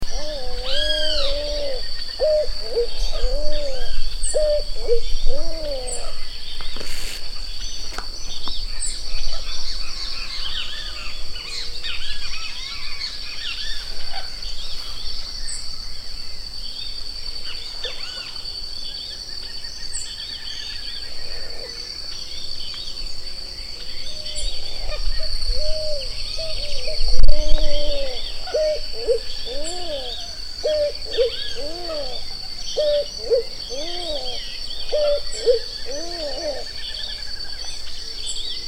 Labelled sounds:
Picazuro Pigeon (Patagioenas picazuro)
- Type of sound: song
- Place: Reserva Ecológica de Guapi Açu (REGUA), RJ, Brazil
- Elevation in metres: 30
- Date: 2014-09-27 05:39
- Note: Bird singing from around the main wetland pond